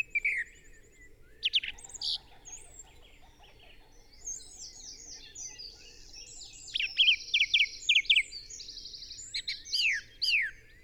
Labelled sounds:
Song Thrush (Turdus philomelos)
- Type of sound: song